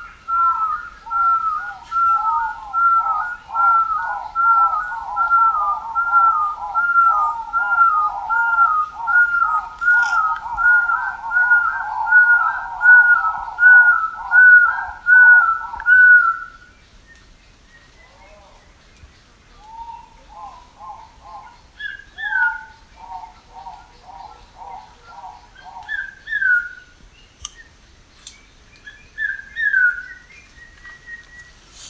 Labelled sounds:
Olive Long-tailed Cuckoo (Cercococcyx olivinus)
- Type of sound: song